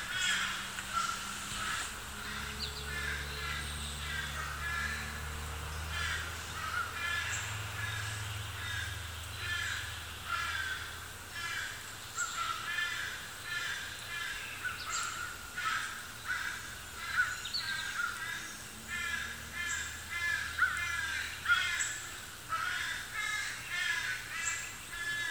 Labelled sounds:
American Crow (Corvus brachyrhynchos)
- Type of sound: call